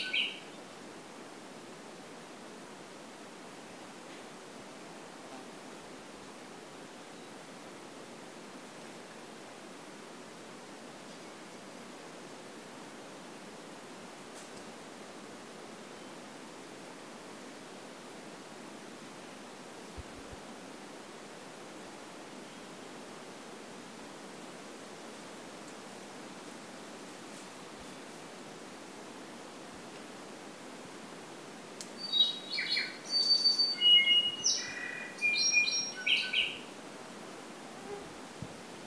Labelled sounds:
Slate-colored Solitaire (Myadestes unicolor)
- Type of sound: song